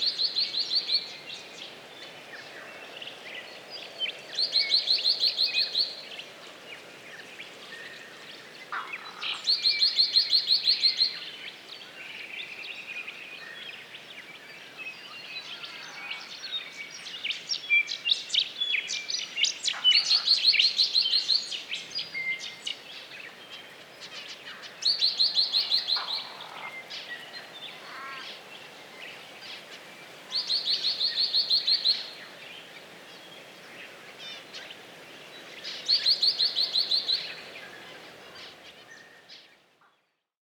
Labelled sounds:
Brown Treecreeper (Climacteris picumnus)
- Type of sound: call